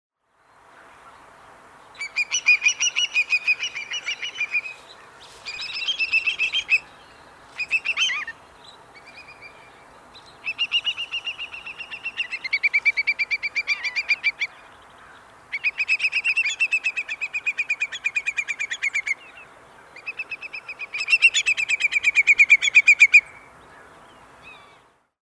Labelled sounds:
Hudsonian Whimbrel (Numenius hudsonicus)
- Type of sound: flight call
- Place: Tijuana Slough NWR, trail from south end of 5th street, Imperial Beach, California, United States
- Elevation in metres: 0
- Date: 2021-03-21 07:10
- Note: about twenty in flight